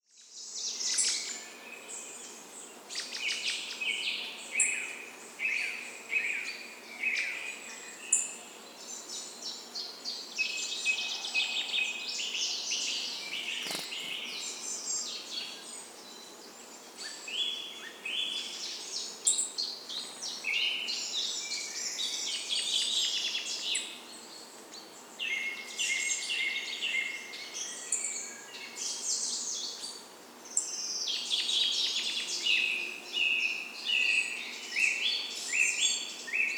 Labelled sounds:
Song Thrush (Turdus philomelos)
- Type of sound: call
- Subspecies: philomelos
- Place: Ziarat, Golestan Province, Iran
- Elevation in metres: 1200
- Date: 2022-04-27 08:45